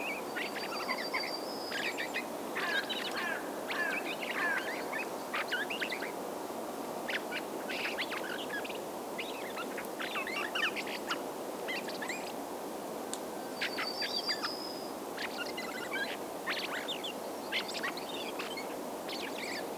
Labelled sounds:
Fieldfare (Turdus pilaris)
- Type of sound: song